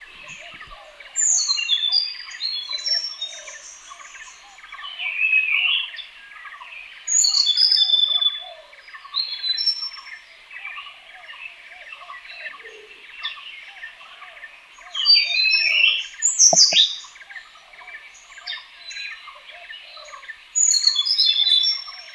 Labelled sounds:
Hill Blue Flycatcher (Cyornis whitei)
- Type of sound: song
- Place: Chiang Dao, Chiang Dao District, Chiang Mai, Thailand
- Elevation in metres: 2100
- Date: 2022-02-26 07:30